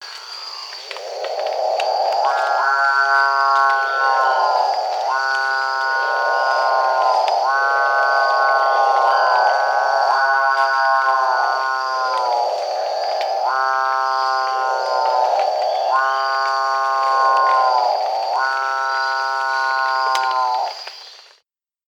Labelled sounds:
Capuchinbird (Perissocephalus tricolor)
- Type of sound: song
- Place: BDFFP, Amazonas state, Brazil
- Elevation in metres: 110